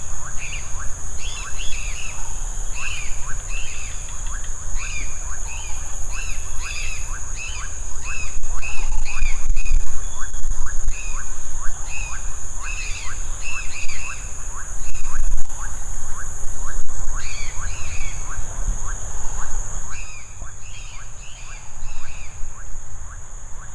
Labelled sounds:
Brown Jay (Psilorhinus morio)
- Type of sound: song
- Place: Chiriquí Grande, Bocas del Toro, Panama
- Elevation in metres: 10
- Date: 2018-09-27 17:48